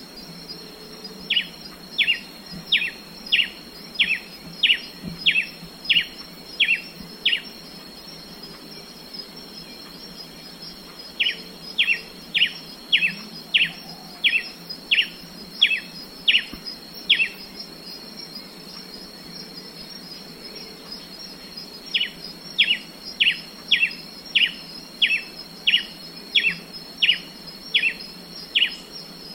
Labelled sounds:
Ruby-crowned Tanager (Tachyphonus coronatus)
- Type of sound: dawn song